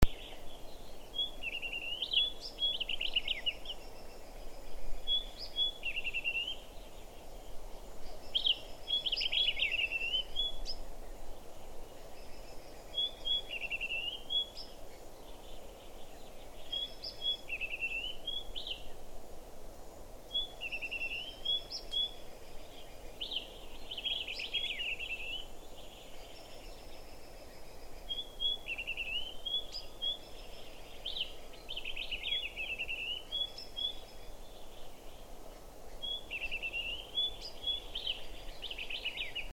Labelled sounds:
White-browed Scrub Robin (Cercotrichas leucophrys)
- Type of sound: song
- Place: Tent with a view' lodge, Saadani, Tanzania
- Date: 2008-01-06
- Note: Fairly soft song uttered around 25 meters from recorder